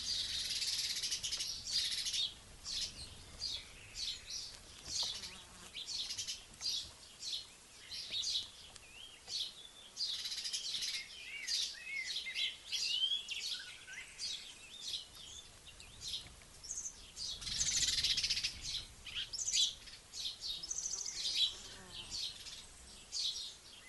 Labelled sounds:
House Sparrow (Passer domesticus)